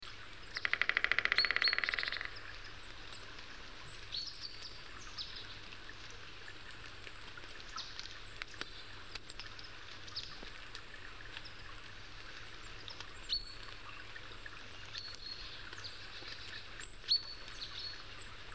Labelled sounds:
White-backed Woodpecker (Dendrocopos leucotos)
- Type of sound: drumming
- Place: Båtfors, Uppland, Sweden
- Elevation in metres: 0
- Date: 1992-03-21 07:30
- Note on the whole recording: Light rain